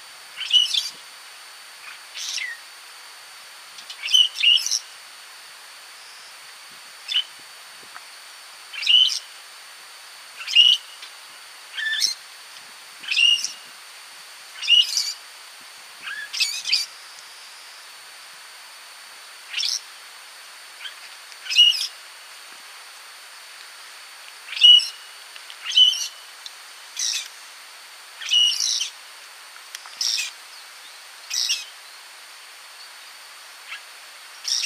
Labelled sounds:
Great Grey Shrike (Lanius excubitor)
- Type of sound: song